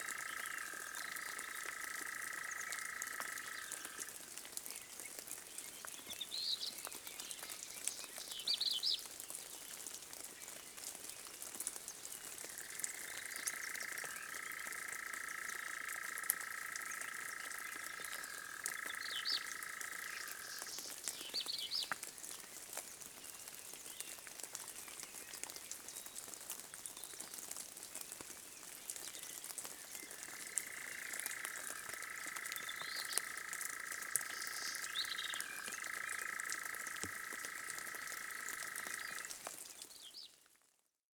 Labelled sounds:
European Nightjar (Caprimulgus europaeus)
- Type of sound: song